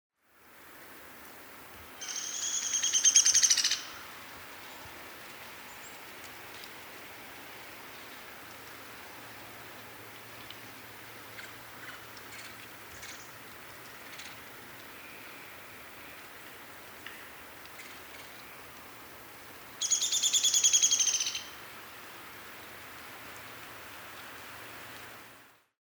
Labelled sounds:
Downy Woodpecker (Dryobates pubescens)
- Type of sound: call
- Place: Pincushion Mtn trail system, Superior National Forest near Grand Marais, Cook County, Minnesota, United States
- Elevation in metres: 360
- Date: 2014-11-01 13:11
- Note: a few birds around, not seen calling, I think both calls were by different birds